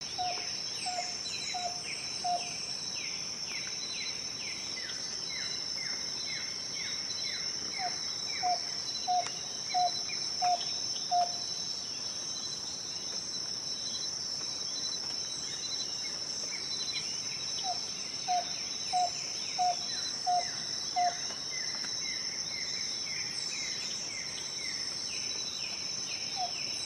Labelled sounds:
White-lored Antpitta (Hylopezus fulviventris)
- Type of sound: song
- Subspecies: fulviventris
- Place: Reserva Natural La Isla Escondida, Orito, Putumayo, Colombia
- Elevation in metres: 850
- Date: 2018-02-05 06:18
- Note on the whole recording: Natural vocalizations. Thanks Peter for ID